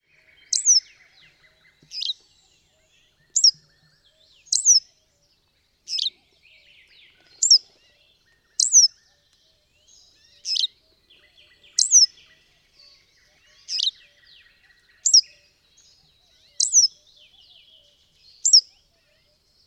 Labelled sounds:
Western Yellow Wagtail (Motacilla flava)
- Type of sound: subsong
- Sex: male
- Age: adult
- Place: Mosuowan Station for Desert Research, China
- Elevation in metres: 340
- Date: 2018-05-14 09:00